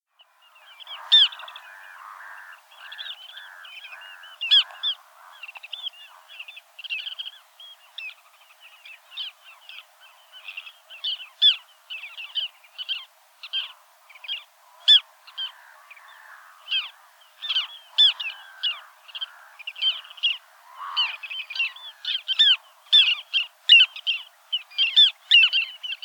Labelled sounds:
Ruddy Turnstone (Arenaria interpres)
- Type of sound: call
- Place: Helmsand, Elpersbüttel, Dithmarschen, Germany
- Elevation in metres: 0
- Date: 2012-08-21
- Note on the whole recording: Along the stone rim of a dam in the wadden sea. Sound was trapped